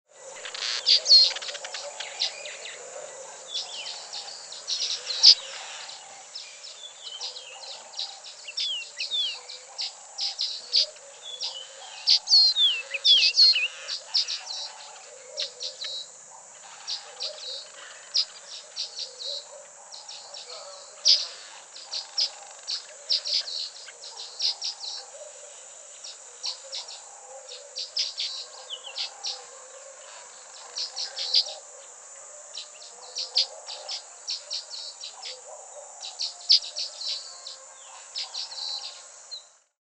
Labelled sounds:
Southern Masked Weaver (Ploceus velatus)
- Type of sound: song
- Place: Omaruru area east, Namibia
- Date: 2016-11-11 10:30